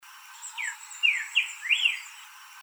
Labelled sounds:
Streaked Saltator (Saltator striatipectus)
- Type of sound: song
- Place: Finca Getzemani, Colombia
- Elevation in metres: 1500
- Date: 2020-09-07 07:00